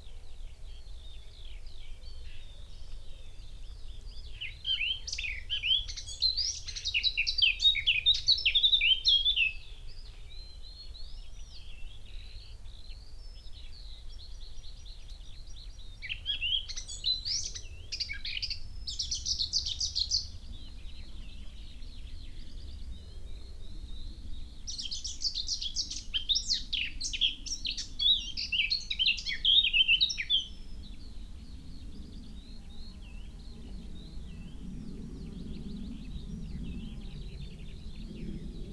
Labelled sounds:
Eurasian Blackcap (Sylvia atricapilla)
- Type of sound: song